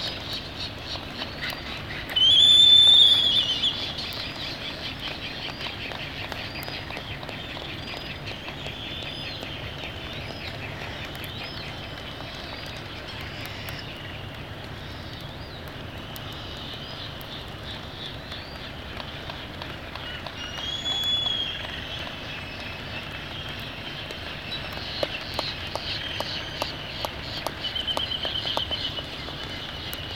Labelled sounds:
Laysan Albatross (Phoebastria immutabilis)